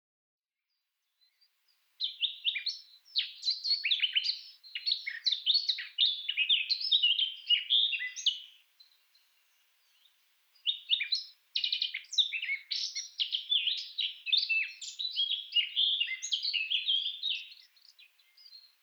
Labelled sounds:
Garden Warbler (Sylvia borin)
- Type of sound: song
- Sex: male
- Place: Snillfjord, Sor-Trondelag, Norway
- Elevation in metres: 190
- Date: 2014-05-11 08:00